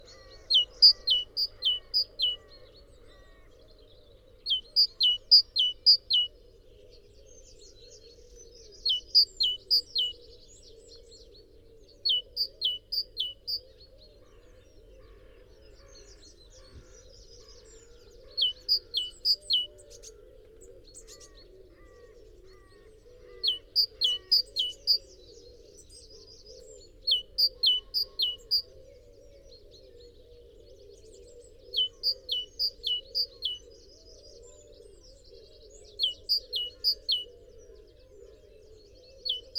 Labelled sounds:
Great Tit (Parus major)
- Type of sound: song
- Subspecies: newtoni
- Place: Ryedale District (near Helperthorpe), North Yorkshire, England, United Kingdom
- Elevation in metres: 80
- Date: 2018-03-21 04:59